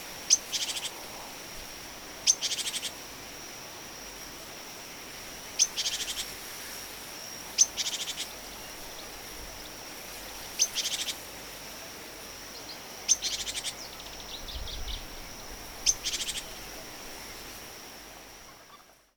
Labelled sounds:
Great Tit (Parus major)
- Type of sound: song